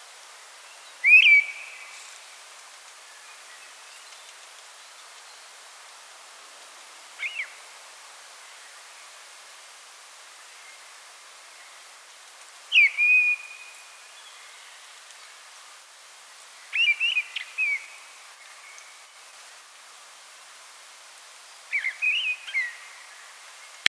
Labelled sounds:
Mistle Thrush (Turdus viscivorus)
- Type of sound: song